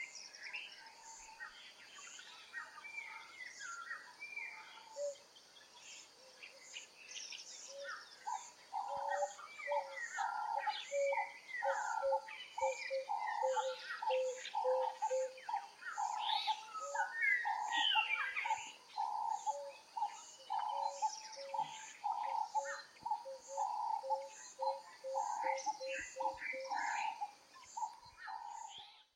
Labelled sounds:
Ring-necked Dove (Streptopelia capicola)
- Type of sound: song